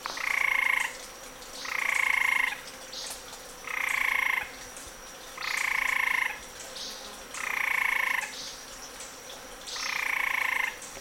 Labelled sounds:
Stiles's Tapaculo (Scytalopus stilesi)
- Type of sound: song
- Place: La Romera, Colombia
- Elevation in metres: 2100
- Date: 2016-02-03 17:30
- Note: spontaneously callling bird